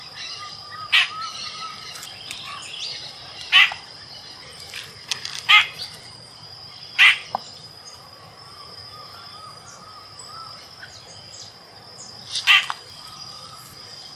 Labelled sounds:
Henna-capped Foliage-gleaner (Clibanornis rectirostris)
- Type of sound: call
- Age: adult
- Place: Setor Samambaia, mata seca, perto da UFG-Agronomia, Goiânia-Goiás, Brazil
- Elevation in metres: 750
- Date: 2021-12-08 7:06